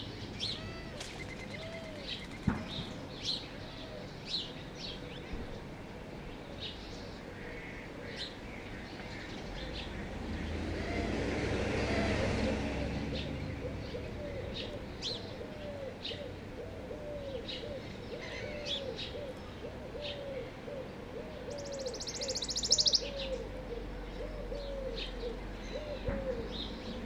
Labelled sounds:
Wood Warbler (Phylloscopus sibilatrix)